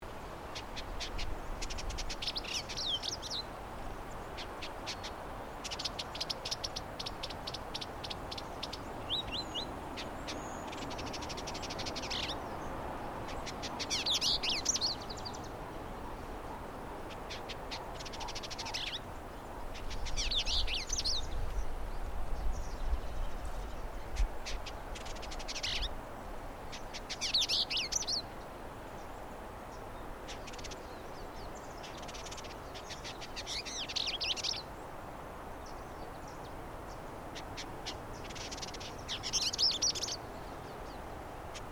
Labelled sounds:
Dusky Indigobird (Vidua funerea)
- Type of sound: imitation, song
- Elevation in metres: 1565
- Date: 2009-05-13 10:00
- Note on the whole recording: V. funerea song with mimicry of Lagonosticta rubricata (African Firefinch)